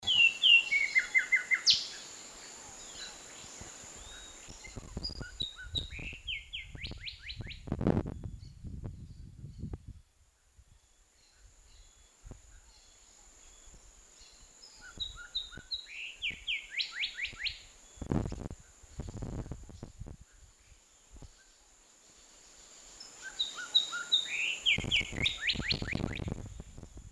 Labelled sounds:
Banded Wren (Thryophilus pleurostictus)
- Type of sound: song
- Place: Rancherías, Chinandega, Nicaragua
- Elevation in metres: 700
- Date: 2015-08-18 07:30